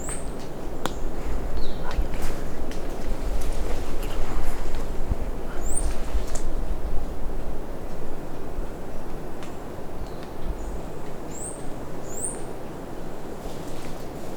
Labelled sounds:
Black-chested Fruiteater (Pipreola lubomirskii)
- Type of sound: call